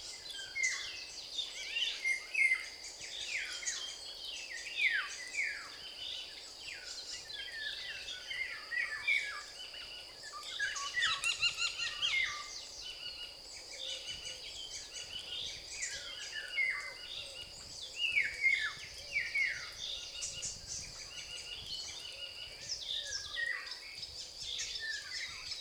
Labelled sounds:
Eurasian Golden Oriole (Oriolus oriolus)